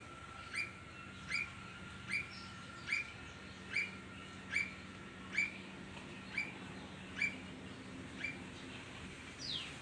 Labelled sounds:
Squirrel Cuckoo (Piaya cayana)
- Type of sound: call
- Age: adult
- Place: Capira, Capira, Panamá, Panama
- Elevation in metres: 110
- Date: 2020-03-19 09:00
- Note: Nesting